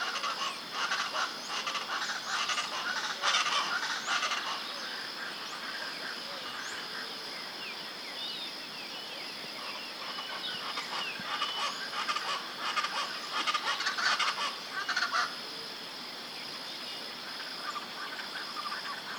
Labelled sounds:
Speckled Chachalaca (Ortalis guttata)